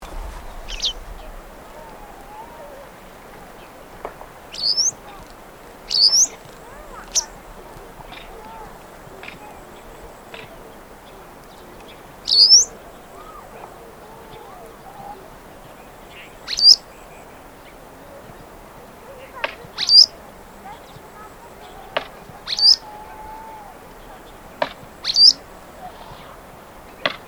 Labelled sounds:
White Wagtail (Motacilla alba)
- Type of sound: song
- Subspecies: alboides
- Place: Sangti Valley, Arunachal Pradesh, India
- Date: 2009-02-10
- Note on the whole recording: Bird on perch near small stream, then flying away giving flight call. All black & white bird with small white mask